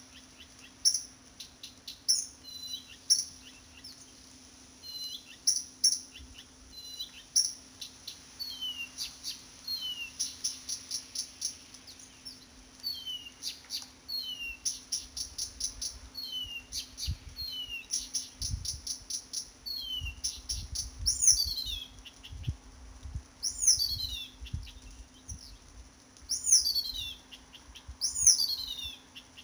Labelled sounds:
Blyth's Reed Warbler (Acrocephalus dumetorum)
- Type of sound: song